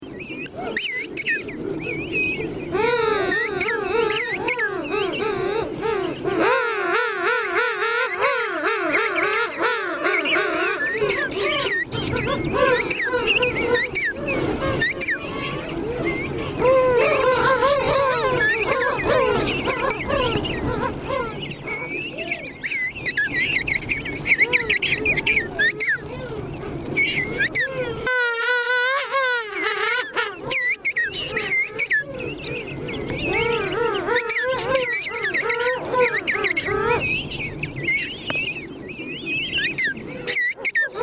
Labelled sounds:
King Penguin (Aptenodytes patagonicus)
- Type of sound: call
- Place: Volunteer Point, Falkland Islands, United Kingdom
- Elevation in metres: 30
- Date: 2013-11-30 06:30
- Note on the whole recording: colony of king penguins with chicks